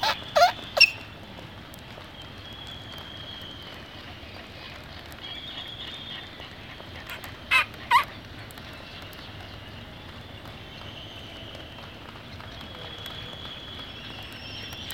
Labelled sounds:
Laysan Albatross (Phoebastria immutabilis)